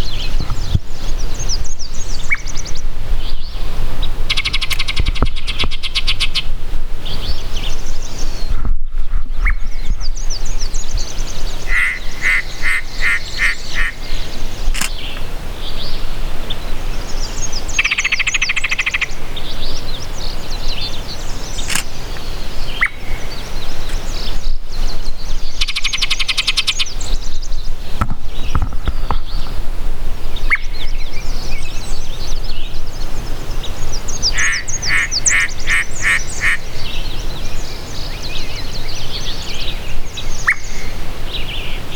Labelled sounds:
Yellow-breasted Chat (Icteria virens)